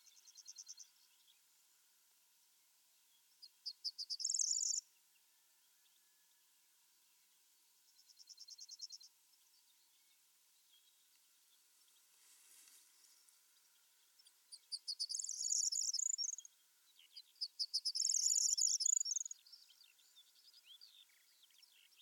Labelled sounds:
Corn Bunting (Emberiza calandra)
- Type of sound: song